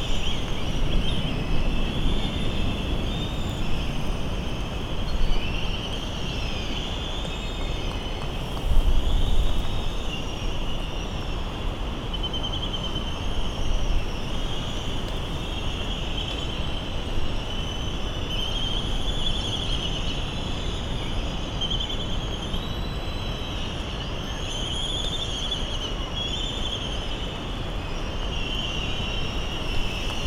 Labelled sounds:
Laysan Duck (Anas laysanensis)
- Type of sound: call